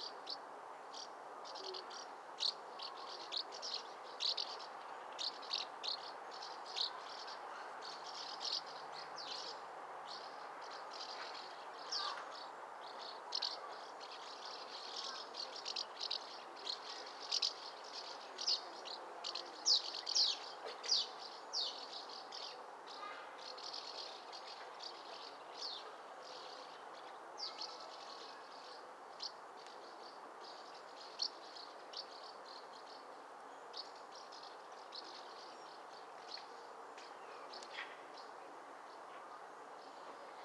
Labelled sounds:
Common House Martin (Delichon urbicum)
- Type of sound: flight call